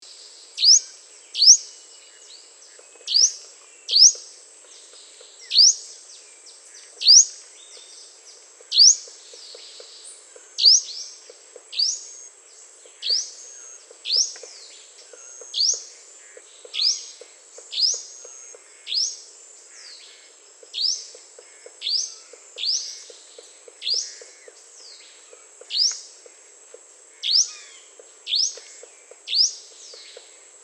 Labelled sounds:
White-winged Shrike-Tanager (Lanio versicolor)
- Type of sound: call
- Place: Cristalino Jungle Lodge, MT, Brazil
- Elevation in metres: 250
- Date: 2009-10-06 09:00